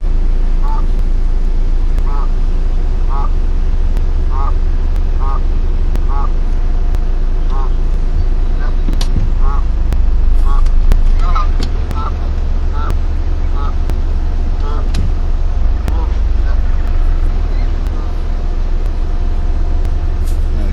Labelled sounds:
Canada Goose (Branta canadensis)
- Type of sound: call
- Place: Croton Train Station, Croton, New York, United States
- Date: 2011-08-15 17:00
- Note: Single bird giving low-pitched calls near car